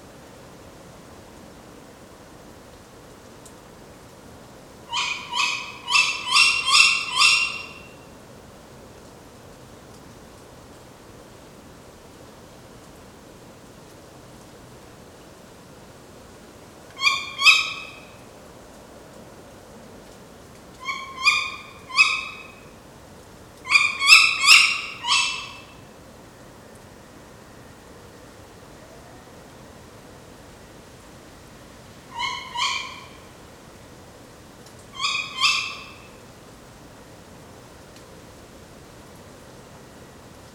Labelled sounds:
Tawny Owl (Strix aluco)